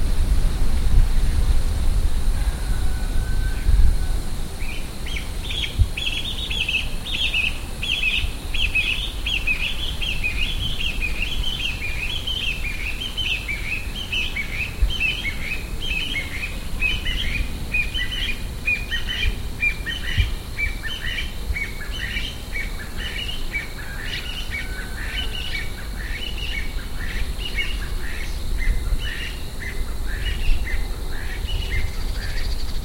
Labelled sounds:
Chinese Bamboo Partridge (Bambusicola thoracicus)
- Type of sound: song